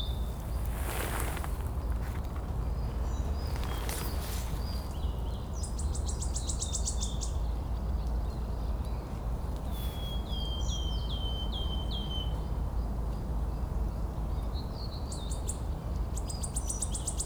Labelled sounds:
Wood Warbler (Phylloscopus sibilatrix)
- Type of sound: song